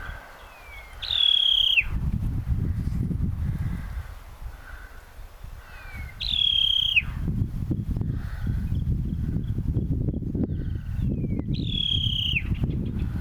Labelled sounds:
African Rock Pipit (Anthus crenatus)
- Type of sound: song
- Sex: male
- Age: adult
- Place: Praalhoek, Bloemfontein, Free State, South Africa
- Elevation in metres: 1400
- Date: 2022-11-26 09:00